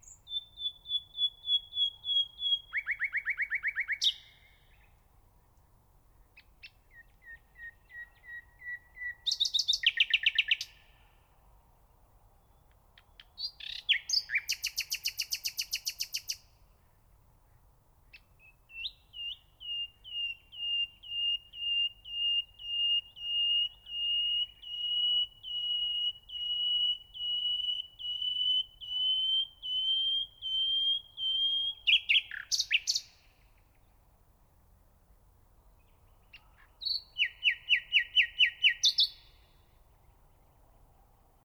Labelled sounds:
Common Nightingale (Luscinia megarhynchos)
- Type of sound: song